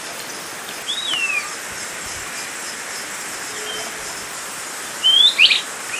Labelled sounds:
Long-tailed Tyrant (Colonia colonus)
- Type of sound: call, song
- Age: adult
- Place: Taquaral - Serra do Brandão - Lado leste, Brazil
- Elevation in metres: 900
- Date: 2022-02-06 8:36